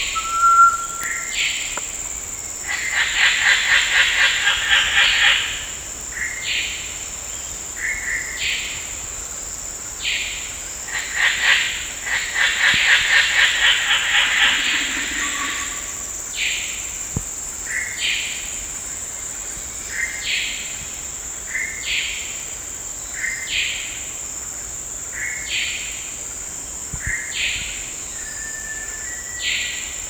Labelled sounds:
Bornean Black Magpie (Platysmurus aterrimus)
- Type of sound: alarm call, call, flight call, song
- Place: Tabin Wildlife Preserve, Lahad Datu, Sabah, Malaysia
- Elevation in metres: 280
- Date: 2018-07-09 10:00